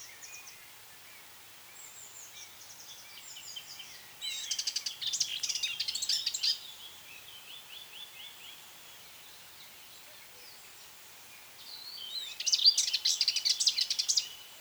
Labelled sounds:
Subalpine Warbler (Sylvia cantillans)
- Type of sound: song